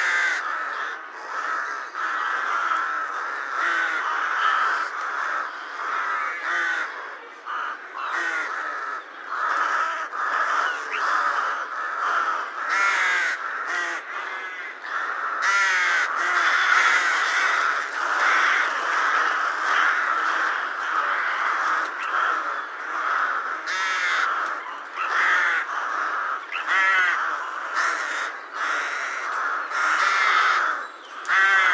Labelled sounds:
Rook (Corvus frugilegus)
- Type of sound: call